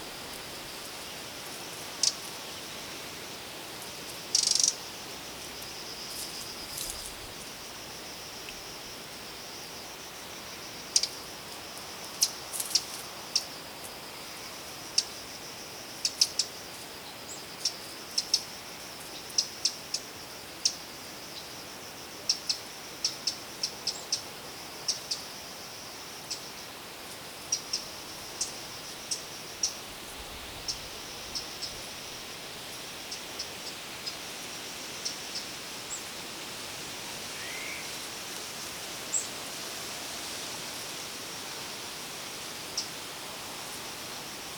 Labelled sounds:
Eurasian Wren (Troglodytes troglodytes)